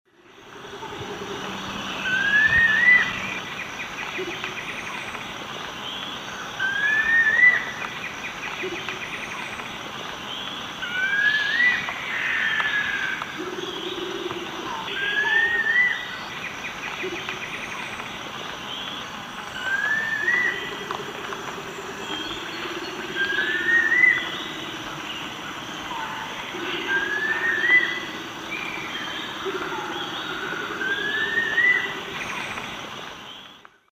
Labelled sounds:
Rufous-tailed Flatbill (Ramphotrigon ruficauda)
- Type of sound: dawn song
- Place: Orellana: 'Maxus' road km 52 (Río Tiputini bridge), Ecuador
- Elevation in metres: 240